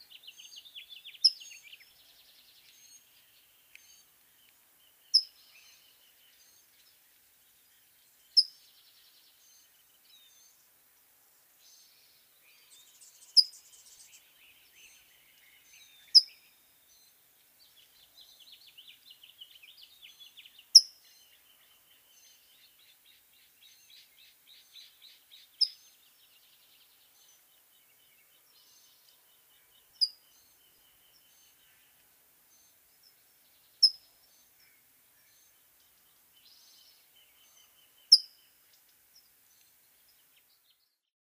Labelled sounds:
California Towhee (Melozone crissalis)
- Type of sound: call